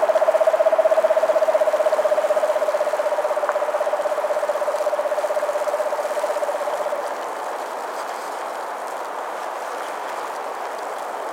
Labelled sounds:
Eastern Screech Owl (Megascops asio)
- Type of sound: call